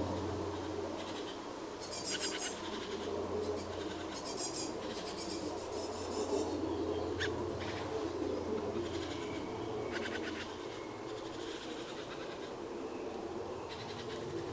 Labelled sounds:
Great Tit (Parus major)
- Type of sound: alarm call